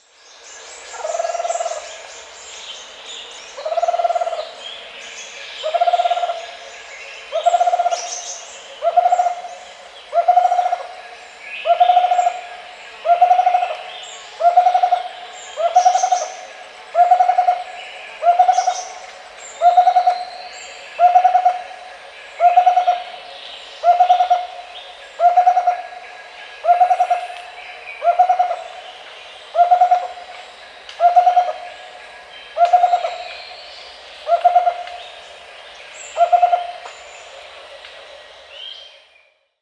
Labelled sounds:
Golden-whiskered Barbet (Psilopogon chrysopogon)
- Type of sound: call
- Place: Sri Phang Nga National Park, Khura Buri, Chang Wat Phang-nga, Thailand
- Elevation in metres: 70
- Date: 2016-04-14 07:00